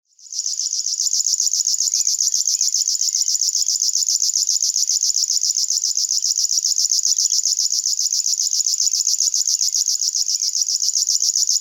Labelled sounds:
River Warbler (Locustella fluviatilis)
- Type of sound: song
- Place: Vlassenbroekse Polder, Dendermonde, Oost-Vlaanderen, Vlaanderen, Belgium
- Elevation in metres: 0
- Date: 2017-05-31 22:00
- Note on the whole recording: part of longer clip